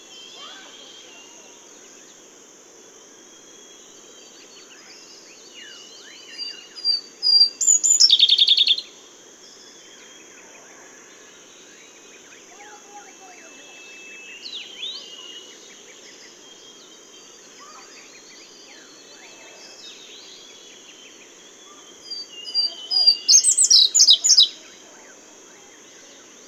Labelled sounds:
Indian Blue Robin (Larvivora brunnea)
- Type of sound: song